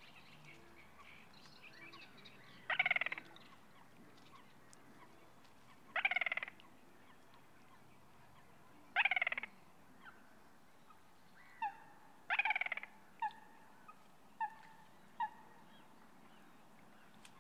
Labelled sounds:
Little Crake (Zapornia parva)
- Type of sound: call